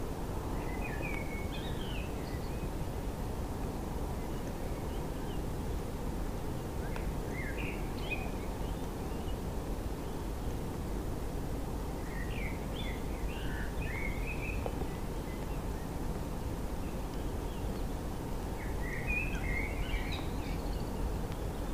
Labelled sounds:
Common Blackbird (Turdus merula)
- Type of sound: song
- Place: Linden, Cuijk, Noord-Brabant, Netherlands
- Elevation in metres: 10
- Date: 2021-04-29 20:27